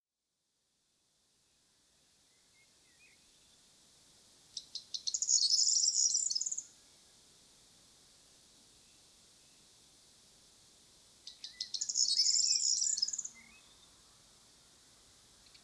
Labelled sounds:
Corn Bunting (Emberiza calandra)
- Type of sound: song
- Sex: male
- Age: adult
- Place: Viborg, Viborg Municipality, Central Denmark Region, Denmark
- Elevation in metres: 40
- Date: 2020-07-14 21:28